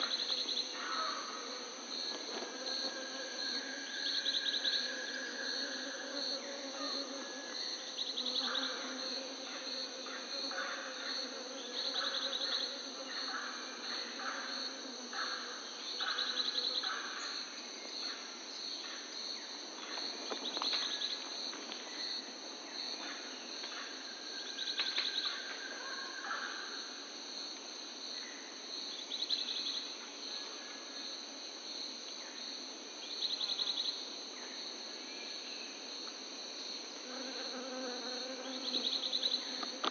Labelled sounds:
Rufous-bellied Euphonia (Euphonia rufiventris)
- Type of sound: call
- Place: Nueva Esperanza, Federico Roman, Pando Department, Bolivia
- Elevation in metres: 150
- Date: 2021-08-28 18:08
- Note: We heard this bird, we think, high in the canopy. It was on the edge of high forest close to a bamboo field and a small housing area. We heard sometimes White-lored Tyrannulet make a similar sound but in fact we do not know what it is